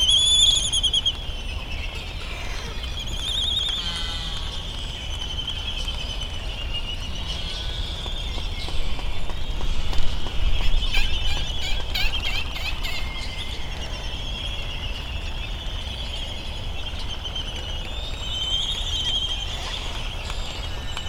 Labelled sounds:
Laysan Albatross (Phoebastria immutabilis)